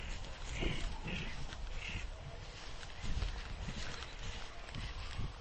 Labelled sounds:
Tufted Duck (Aythya fuligula)
- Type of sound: flight call
- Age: adult
- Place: Gmina Kęty (near Bielany), Powiat oświęcimski, Małopolskie, Poland
- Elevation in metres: 260
- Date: 2021-05-03 18:50